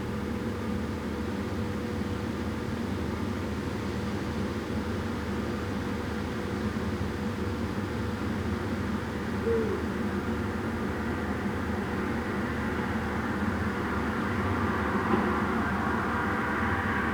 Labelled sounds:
Eurasian Eagle-Owl (Bubo bubo)
- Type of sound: song